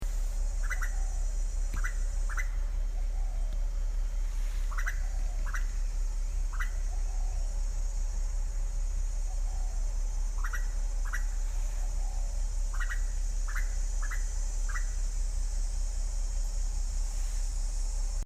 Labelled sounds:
Asian Koel (Eudynamys scolopaceus)
- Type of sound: call
- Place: XiaXing, Kinmen, Taiwan
- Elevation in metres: 60
- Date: 2016-06-08 14:30